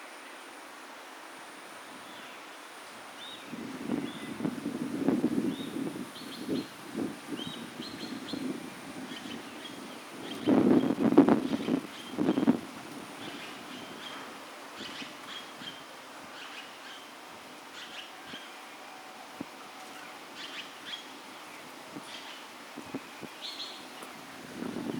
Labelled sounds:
Taiwan Blue Magpie (Urocissa caerulea)
- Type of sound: call
- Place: Taiwan, Kaohsiung City
- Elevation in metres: 900
- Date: 2021-04-16 15:48
- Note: Starting with several notes of whistling calls (2,000-4,500Hz) and then the typical "qua-qua-gi" call (2,500-5,000Hz) of the Taiwan Blue Magpie. Sighted one individual flying away, possibly more individuals nearby, but did not see the bird calling directly